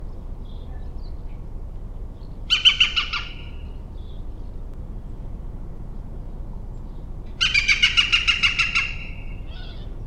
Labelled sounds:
European Green Woodpecker (Picus viridis)
- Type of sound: call
- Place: Arrondissement d'Orléans (near Chécy), Loiret, Centre-Val de Loire, France
- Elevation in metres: 110
- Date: 2023-08-08 09:30